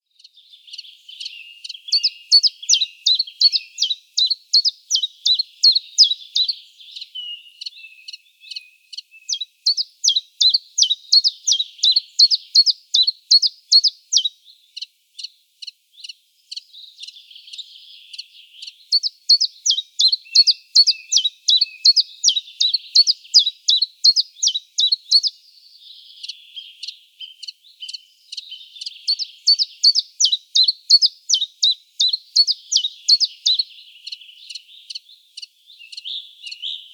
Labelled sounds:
Common Chiffchaff (Phylloscopus collybita)
- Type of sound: song
- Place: Riesewohld, Dithmarschen, Schleswig-Holstein, Germany
- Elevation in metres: 55
- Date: 2012-06-03
- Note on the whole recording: at a clearance in a mixed forest